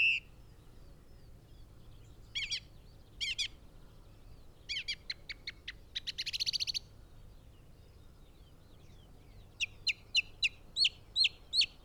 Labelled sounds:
Song Thrush (Turdus philomelos)
- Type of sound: song